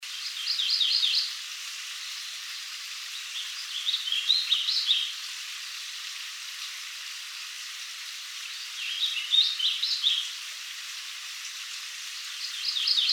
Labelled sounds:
Mourning Warbler (Geothlypis philadelphia)
- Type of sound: song
- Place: Luyben Mainline Access Road, Liard Highway, British Columbia, Canada
- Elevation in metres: 600
- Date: 2014-06-16 13:01
- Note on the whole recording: Individual No 2 recorded at this location; [I think I walked closer during the recording, so there is less stream in the foreground]